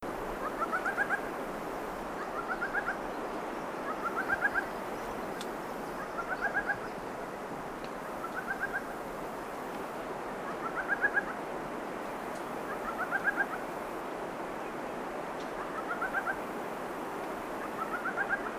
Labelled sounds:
Utcubamba Tapaculo (Scytalopus intermedius)
- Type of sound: call?
- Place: Uililen, Leimebamba, Amazonas, Peru
- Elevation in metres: 2800
- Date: 2002-07-15 7:12
- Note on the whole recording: characteristic sounds. calls or song?